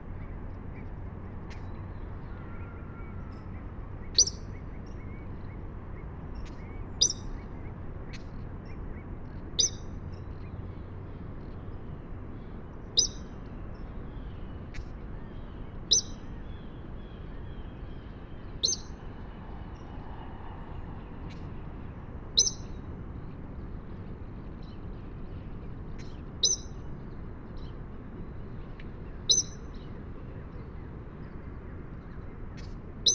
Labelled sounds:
Plumbeous Rail (Pardirallus sanguinolentus)
- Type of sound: call
- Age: adult
- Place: Humedal de Mantagua, Valparaiso, Región de Valparaíso, Chile
- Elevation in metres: 10
- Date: 2023-05-21 08:30